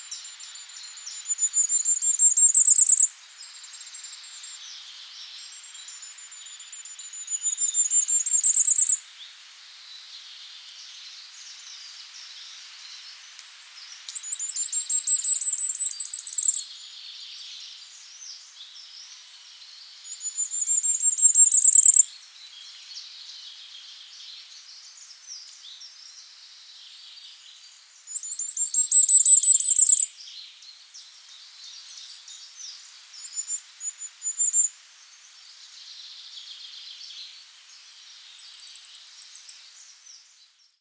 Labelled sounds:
Common Firecrest (Regulus ignicapilla)
- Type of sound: song